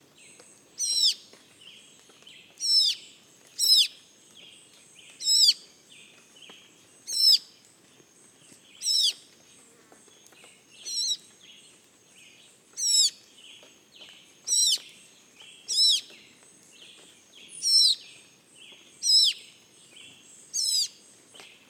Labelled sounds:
St. Lucia Oriole (Icterus laudabilis)
- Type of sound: call
- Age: juvenile
- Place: Edmond Forest Reserve, St Lucia
- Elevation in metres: 420
- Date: 2005-07-09 14:30
- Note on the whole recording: probably distant begging call